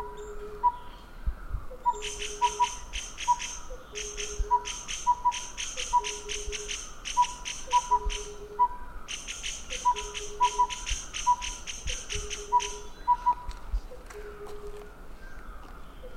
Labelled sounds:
Collared Owlet (Taenioptynx brodiei)
- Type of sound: song